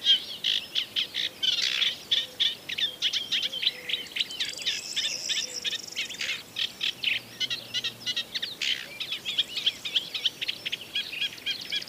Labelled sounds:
Eurasian Reed Warbler (Acrocephalus scirpaceus)